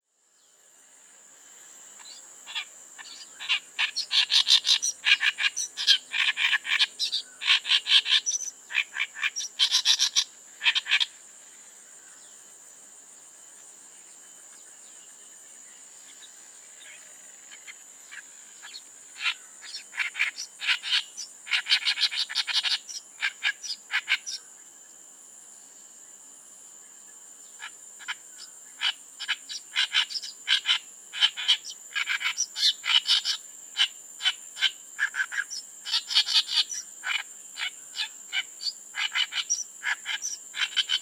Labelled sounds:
Oriental Reed Warbler (Acrocephalus orientalis)
- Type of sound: subsong
- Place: Singapore Kranji Marshes, Singapore
- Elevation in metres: 0
- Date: 2024-02-25 09:30